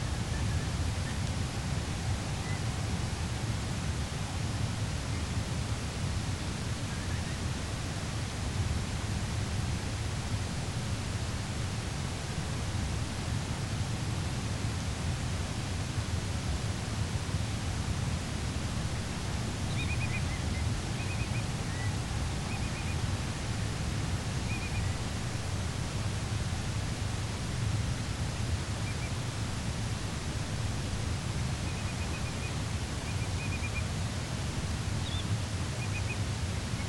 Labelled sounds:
Eurasian Whimbrel (Numenius phaeopus)
- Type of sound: nocturnal flight call